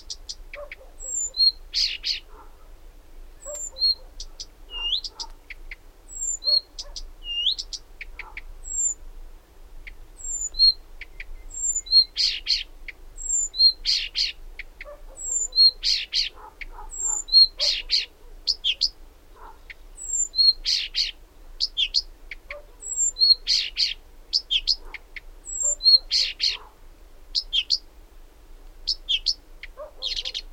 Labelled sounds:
Blyth's Reed Warbler (Acrocephalus dumetorum)
- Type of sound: song